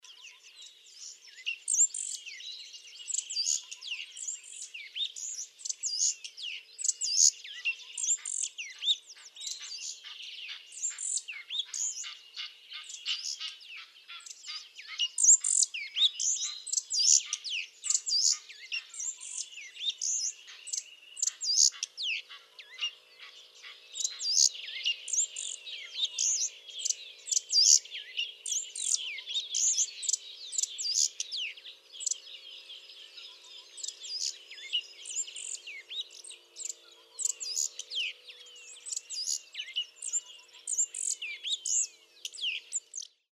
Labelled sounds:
Fiscal Flycatcher (Melaenornis silens)